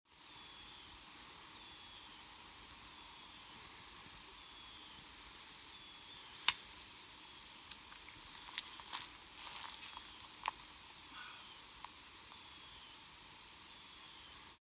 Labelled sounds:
Band-winged Nightjar (Systellura longirostris)
- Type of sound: call
- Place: San José de Maipo, Cordillera, Región Metropolitana, Chile
- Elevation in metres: 1200
- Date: 2019-10-10 23:30